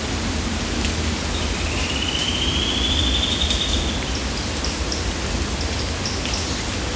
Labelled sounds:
Ceara Woodcreeper (Xiphorhynchus atlanticus)
- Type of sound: song
- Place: RVS Mata do Buraquinho, João Pessoa, Paraíba, Brazil
- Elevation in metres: 20
- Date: 2017-04-16 11:24
- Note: In the forest, medium stratum